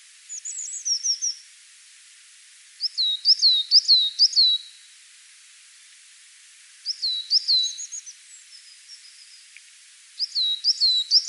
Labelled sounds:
Coal Tit (Periparus ater)
- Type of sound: song